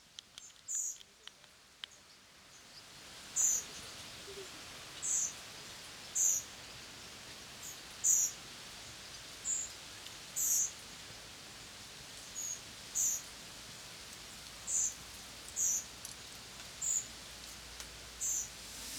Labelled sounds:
Mediterranean Flycatcher (Muscicapa tyrrhenica)
- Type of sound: call
- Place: Arrondissement de Sartène (near Zonza), Corse-du-Sud, Corsica, France
- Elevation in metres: 0
- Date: 2022-06-29 10:00